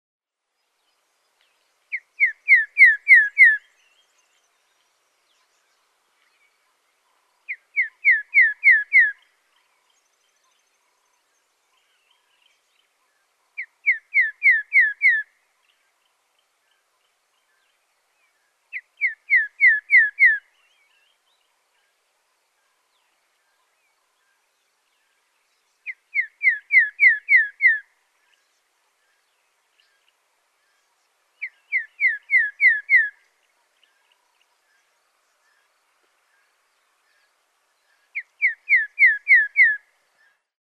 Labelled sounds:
Olive Bushshrike (Chlorophoneus olivaceus)
- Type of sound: song
- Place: Bontebok National Park, Swellendam, Western Cape, South Africa
- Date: 2017-09-29 09:00